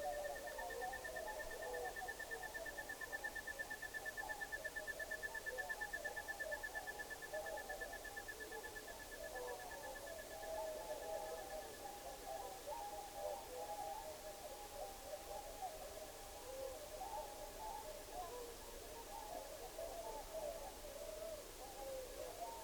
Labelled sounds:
Common Goldeneye (Bucephala clangula)